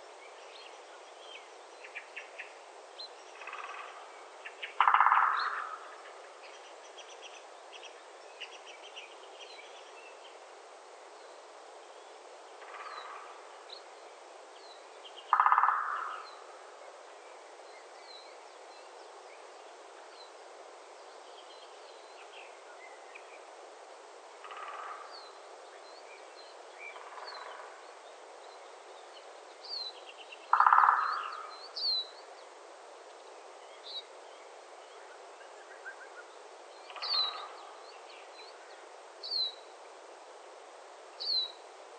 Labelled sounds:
Great Spotted Woodpecker (Dendrocopos major)